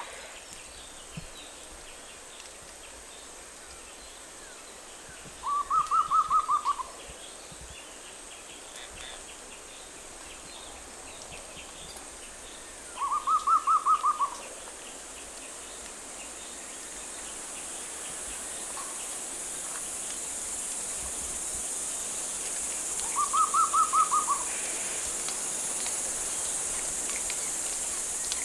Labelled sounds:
Coquerel's Coua (Coua coquereli)